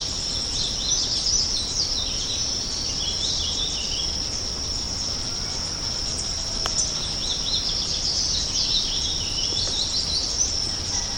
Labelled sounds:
Brown-capped Vireo (Vireo leucophrys)
- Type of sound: song
- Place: La Puente, Bruzual, Yaracuy, Venezuela
- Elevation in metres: 1000
- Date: 2015-09-27 06:00
- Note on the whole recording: No fue filtrada la grabación, jardín de una casa, a media altura, día soleado